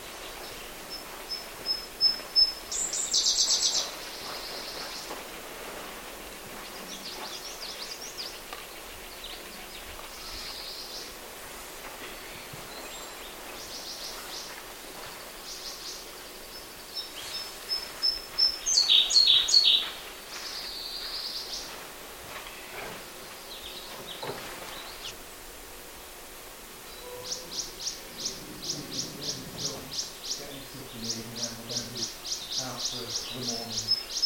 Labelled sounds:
Indian Blue Robin (Larvivora brunnea)
- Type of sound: song
- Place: Foping Nature Reserve, Qinling Mountains, Shaanxi, China
- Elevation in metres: 1600
- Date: 2015-05-26 07:00